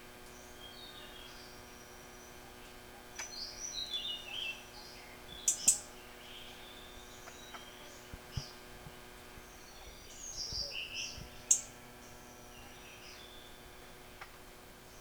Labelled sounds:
Hainan Blue Flycatcher (Cyornis hainanus)